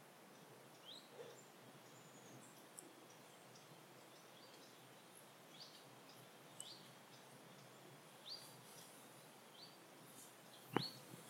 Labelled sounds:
Common Chiffchaff (Phylloscopus collybita)
- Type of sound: call